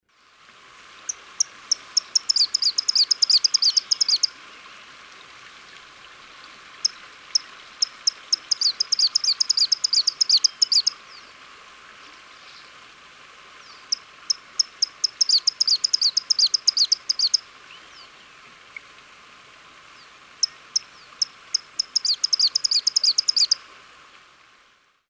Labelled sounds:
Andean Tit-Spinetail (Leptasthenura andicola)
- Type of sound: song
- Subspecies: andicola
- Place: Cotopaxi: Hacienda Yanahurco, Ecuador
- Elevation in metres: 3600